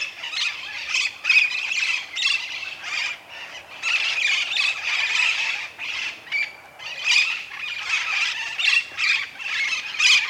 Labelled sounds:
Slender-billed Parakeet (Enicognathus leptorhynchus)